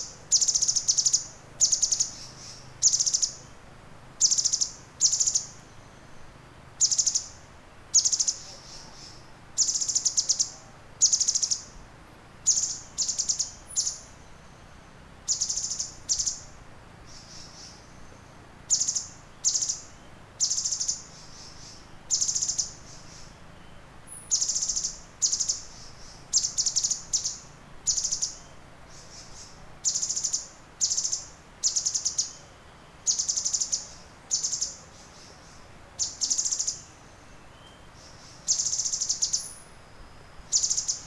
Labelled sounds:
Grey-headed Canary-flycatcher (Culicicapa ceylonensis)
- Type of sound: song